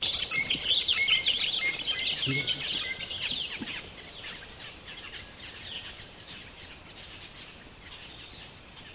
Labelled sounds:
Colombian Mountain Grackle (Macroagelaius subalaris)
- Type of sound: song
- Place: Soatá, Alto Onzaga, Santander, Colombia
- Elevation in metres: 2500
- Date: 2005-10-04 6:26